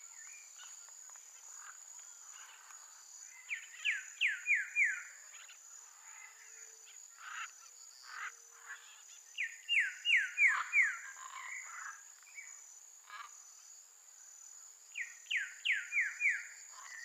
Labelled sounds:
Blue-grey Saltator (Saltator coerulescens)
- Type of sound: song